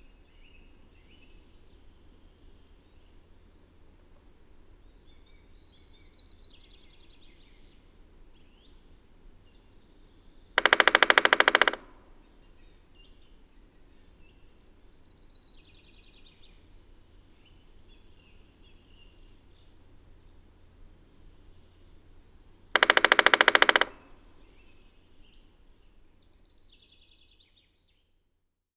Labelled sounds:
Eurasian Three-toed Woodpecker (Picoides tridactylus)
- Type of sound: drumming